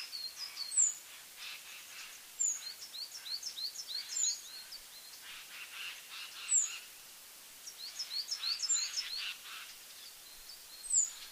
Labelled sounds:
Coal Tit (Periparus ater)